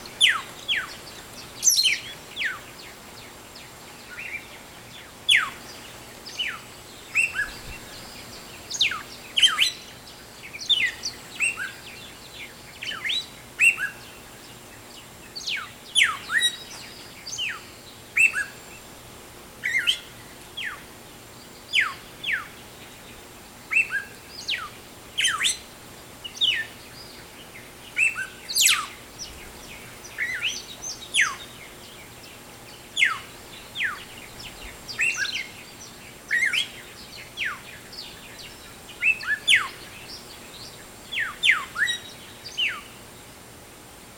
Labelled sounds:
Pearly-eyed Thrasher (Margarops fuscatus)
- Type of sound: song